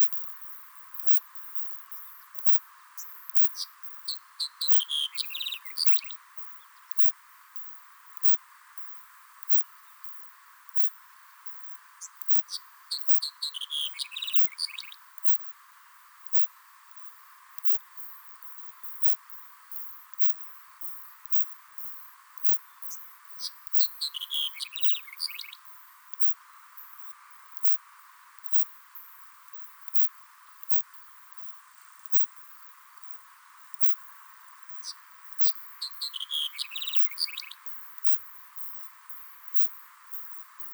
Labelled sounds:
Black-headed Bunting (Emberiza melanocephala)